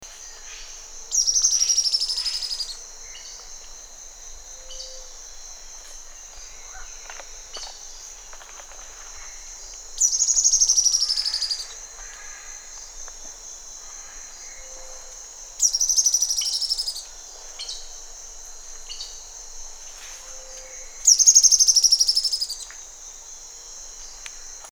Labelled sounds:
Ornate Stipplethroat (Epinecrophylla ornata)
- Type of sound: canto
- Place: FLONA de Carajás, Parauapebas-PA, Pará, Brazil
- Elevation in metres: 400
- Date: 2014-07-19 08:25